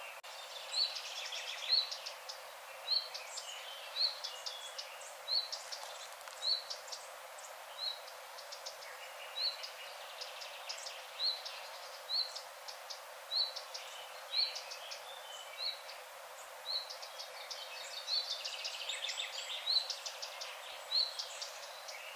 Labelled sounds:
Common Redstart (Phoenicurus phoenicurus)
- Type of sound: call